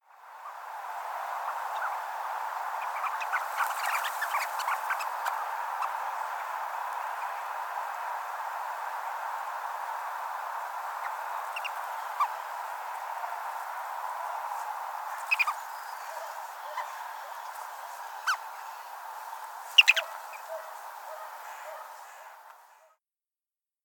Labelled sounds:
Ruddy Turnstone (Arenaria interpres)
- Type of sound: call
- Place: Dublin, Dublin City, County Dublin, Ireland
- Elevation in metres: 0
- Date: 2021-01-03 10:00
- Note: Bird feeding quietly on tideline